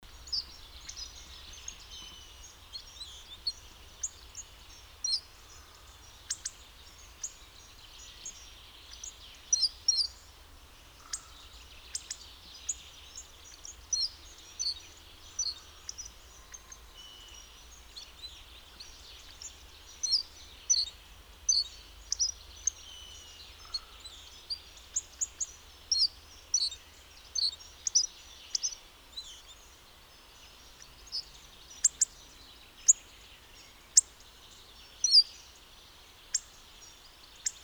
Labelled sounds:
Hawfinch (Coccothraustes coccothraustes)
- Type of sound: song
- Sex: male
- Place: Jabłonna (near Gmina Jabłonna), Legionowo County, Masovian Voivodeship, Poland
- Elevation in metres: 80
- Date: 2013-04-17 14:00